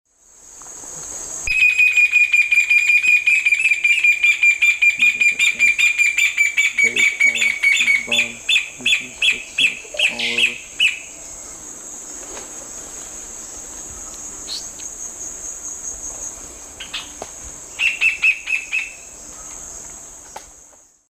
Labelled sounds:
Bay Hornero (Furnarius torridus)
- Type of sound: call, song
- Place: Loreto: between Iquitos and mouth of Río Napo, Peru
- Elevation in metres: 100